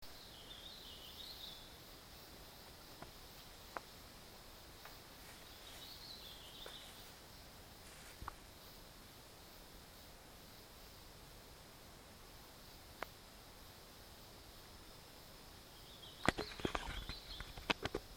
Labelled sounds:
Brown-capped Vireo (Vireo leucophrys)
- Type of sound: song
- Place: Parque Nacional Montaña de Celaque, Departamento de Lempira, Honduras
- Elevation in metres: 1800
- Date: 2017-04-30 09:30